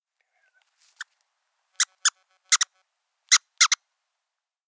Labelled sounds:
Elliot's Storm Petrel (Oceanites gracilis)
- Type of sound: call, song
- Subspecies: gracilis
- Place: Pampa del Indio Muerto, Diego de Almagro, Atacama, Chile
- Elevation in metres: 1200
- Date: 2020-01-08 23:30